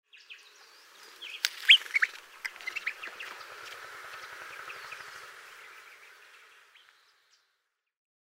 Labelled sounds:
Arabian Golden-winged Grosbeak (Rhynchostruthus percivali)
- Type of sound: call, flight call
- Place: Ayn Hamran, Dhofar, Oman
- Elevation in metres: 90
- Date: 2014-01-07 08:41
- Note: Bird foraging in the morning sun in top of tree bearing small green fruit, calling when flying off. Recording Equipment: Telinga Pro 7 Stereo Dat Mic, Sounddevices 702